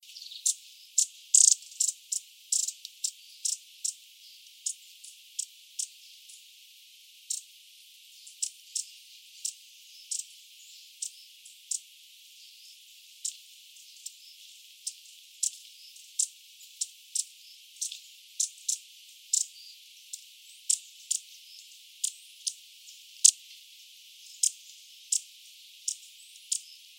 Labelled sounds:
Violet-headed Hummingbird (Klais guimeti)
- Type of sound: call
- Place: Copalinga Lodge (Zamora - Zamora Chinchipe), Ecuador
- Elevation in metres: 950
- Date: 2015-07-20 09:30